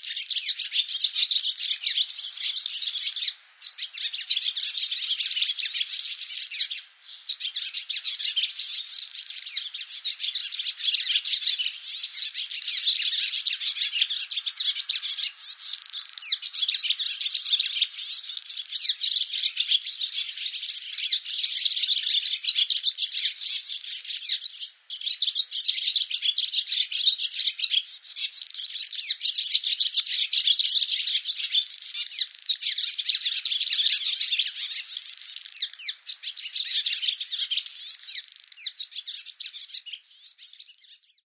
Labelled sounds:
Barn Swallow (Hirundo rustica)
- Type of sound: song